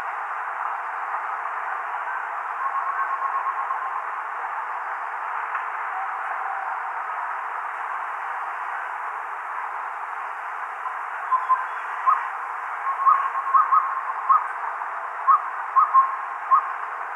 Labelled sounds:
Collared Owlet (Taenioptynx brodiei)
- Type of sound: song